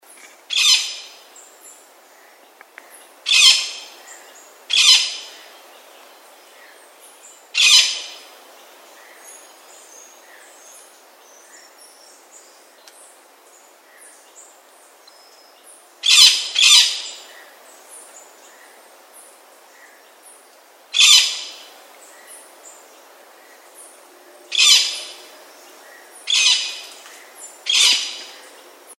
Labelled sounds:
Bronze-winged Parrot (Pionus chalcopterus)
- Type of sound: call
- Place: Distrito Metropolitano de Quito, Pichincha, Ecuador
- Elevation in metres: 800
- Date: 2012-12-28 13:00